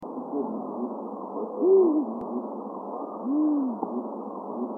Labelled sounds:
Spotted Eagle-Owl (Bubo africanus)
- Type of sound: call
- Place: Gwassi Hills, Kenya
- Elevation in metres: 1870
- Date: 2014-11-04 22:00
- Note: Calling from large tree in cultivation at forest edge